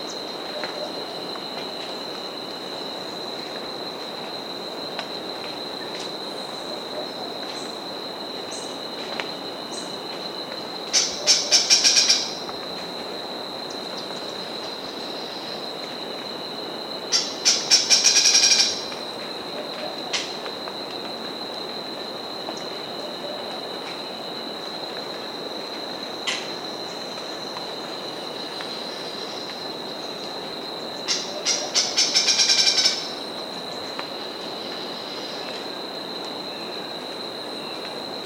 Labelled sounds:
Lineated Foliage-gleaner (Syndactyla subalaris)